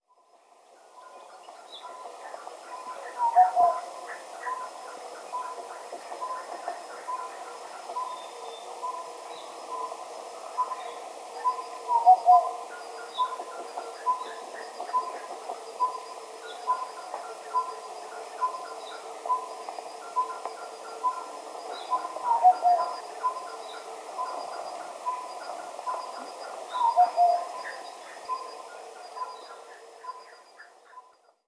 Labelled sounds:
Western Oriole (Oriolus brachyrynchus)
- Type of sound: song
- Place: Gola Rainforest NP, Sierra Leone
- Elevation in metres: 280
- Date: 2023-02-02 09:24